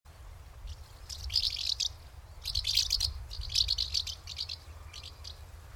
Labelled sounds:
Common House Martin (Delichon urbicum)
- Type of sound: flight call
- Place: almonaster la real, huelva, andalucía, Spain
- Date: 2017-05-02
- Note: Grabado en un pueblo serrano entre bosques